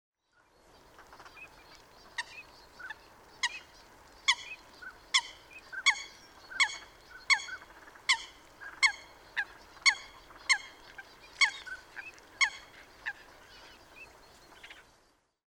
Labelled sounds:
Eurasian Coot (Fulica atra)
- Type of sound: call
- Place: Provinciaal Overstromingsgebied Jutse Plassen (near Putte), Antwerpen, Vlaanderen, Belgium
- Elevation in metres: 10
- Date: 2021-01-11 10:00